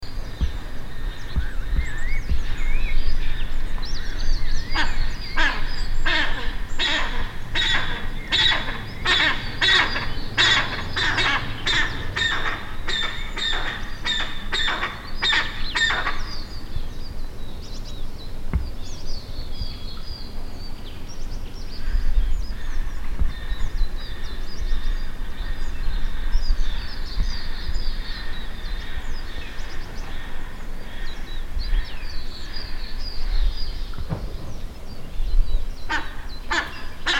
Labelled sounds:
Brown Eared Pheasant (Crossoptilon mantchuricum)
- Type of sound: song
- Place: Xuanzhong Si (Temple), Jiaocheng, Shanxi Province, China
- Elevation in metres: 1000
- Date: 2012-06-22 07:20
- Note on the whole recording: Almost certainly the same birds as on XC111759- XC111760. At least two birds seem to be calling on this track. Three adults were seen sitting in the vegetation a little while after this cut was recorded. On a very steep slope covered in fairly dense vegetation and with emergent coniferous trees